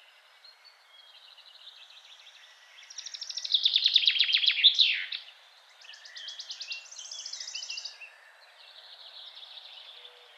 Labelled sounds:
Common Chaffinch (Fringilla coelebs)
- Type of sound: song